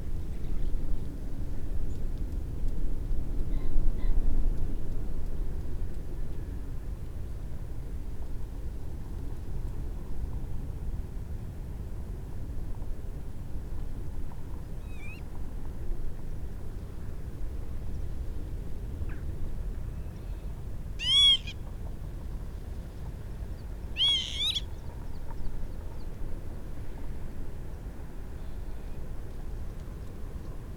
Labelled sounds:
Northern Lapwing (Vanellus vanellus)
- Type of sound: call